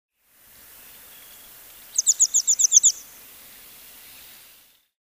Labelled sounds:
Buff-bellied Pipit (Anthus rubescens)
- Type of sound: flight call
- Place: Otay Lakes, San Diego Co., California, United States
- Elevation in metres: 140
- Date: 2018-01-28 07:55